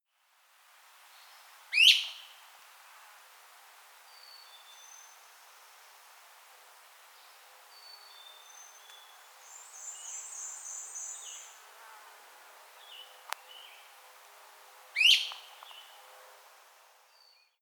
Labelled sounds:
Great Crested Flycatcher (Myiarchus crinitus)
- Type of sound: call
- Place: Crow's Nest Natural Area Preserve, Stafford County, Virginia, United States
- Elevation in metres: 50
- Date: 2017-06-10 12:10